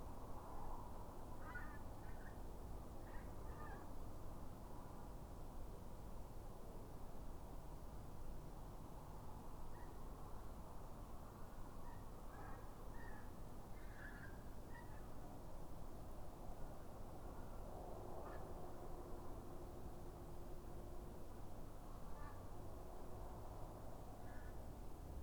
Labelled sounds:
Pink-footed Goose (Anser brachyrhynchus)
- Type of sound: nocturnal flight call
- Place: Great Britain (near Huddersfield), West Yorkshire, England, United Kingdom
- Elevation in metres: 150
- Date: 2021-02-26 03:30